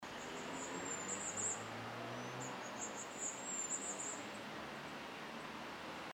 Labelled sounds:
Madeira Firecrest (Regulus madeirensis)
- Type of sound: call
- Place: Monte Palace Tropical Garden (near Funchal), Madeira, Portugal
- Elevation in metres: 550
- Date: 2014-08-30 11:00